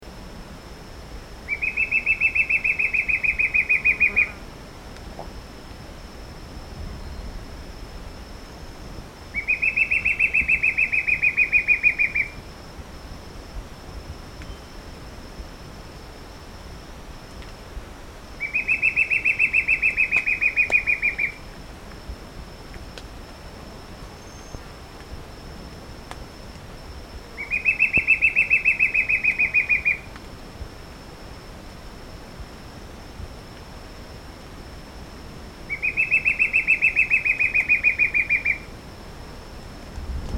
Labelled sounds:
Western Fire-eye (Pyriglena maura)
- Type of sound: song
- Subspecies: maura
- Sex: male
- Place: Jauru, Mato Grosso, Brazil
- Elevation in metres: 500
- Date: 2014-03-25 11:00